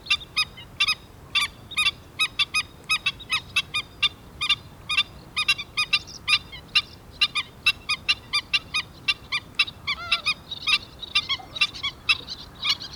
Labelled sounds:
Black-winged Stilt (Himantopus himantopus)
- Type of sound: alarm call